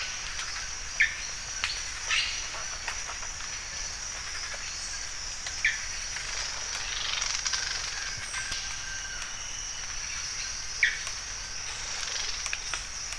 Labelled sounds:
Black-chested Tyrant (Taeniotriccus andrei)
- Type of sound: call
- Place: Carajás, Salobo area, Pará, Brazil
- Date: 2005-01-19 08:15
- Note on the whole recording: ID certainty 100%. (Archiv. tape 355 side B track 38 seq. A)